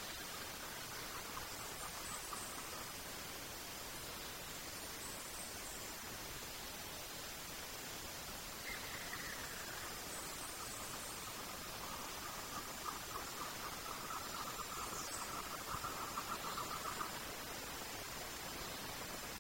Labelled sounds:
Baird's Trogon (Trogon bairdii)
- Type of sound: call
- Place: El Chorogo, Puerto Armuelles, Chiriquí, Panama
- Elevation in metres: 400
- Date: 2011-03-08 16:10
- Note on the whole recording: 2 birds counter-calling